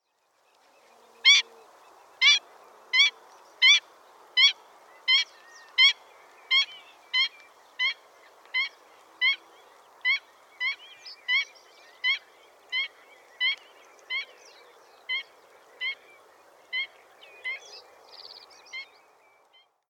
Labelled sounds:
Black-winged Stilt (Himantopus himantopus)
- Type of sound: call
- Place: Arrondissement des Sables-d'Olonne (near Beauvoir-sur-Mer), Vendée, Pays de la Loire, France
- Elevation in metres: 0
- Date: 2021-04-24 09:12